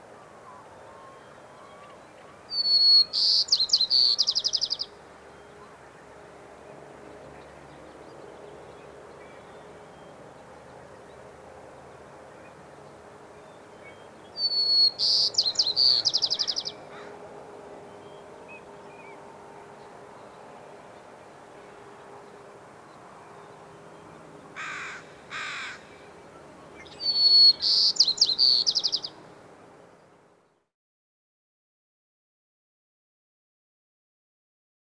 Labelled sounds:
White-crowned Sparrow (Zonotrichia leucophrys)
- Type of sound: song